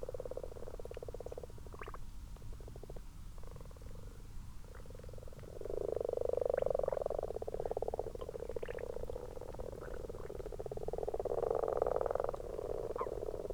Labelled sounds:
Common Frog (Rana temporaria)
- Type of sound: advertisement call